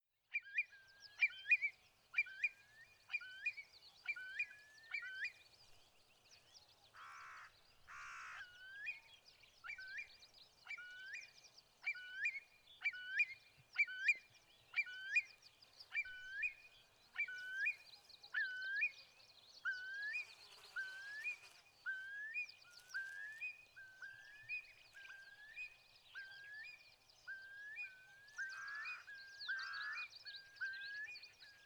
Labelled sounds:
Eurasian Curlew (Numenius arquata)
- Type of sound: call, flight call, song
- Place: Kabansky Zakaznik, Buryatiya Republits, Russian Federation
- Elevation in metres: 440
- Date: 2018-06-12 07:30
- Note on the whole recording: Escalation between two Curlews at 2:37